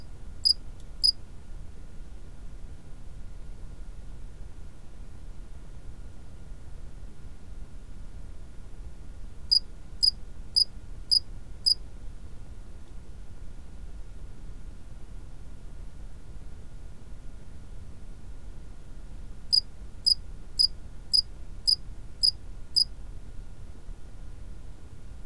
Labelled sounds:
Ectatoderus argentatus
- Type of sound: calling song
- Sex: male
- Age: adult
- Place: Nakhon Ratchasima, Khao Yai, Nam Tok Pakluai Mai (Orchid waterfall), Thailand
- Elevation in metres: 650
- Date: 1995-06-11 23:00
- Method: studio recording
- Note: Filename: 2533_3mo.wav; light: dark; tape no.: D32; filter: cut below 500 Hz; letztes m spaeter adult